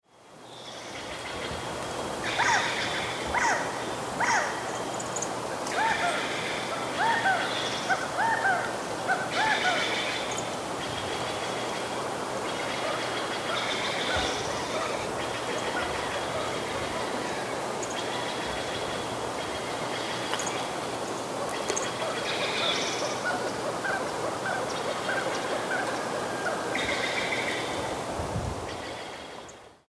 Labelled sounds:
California Quail (Callipepla californica)
- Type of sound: call
- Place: Westwood, Plumas County, California, United States
- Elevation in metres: 1400
- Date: 2024-03-23 06:30
- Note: Assembly and sneeze call. Pre-dawn. Neighborhood birds. After light snow